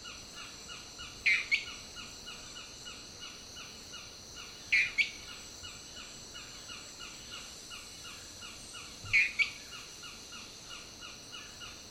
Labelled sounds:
Dwarf Tyrant-Manakin (Tyranneutes stolzmanni)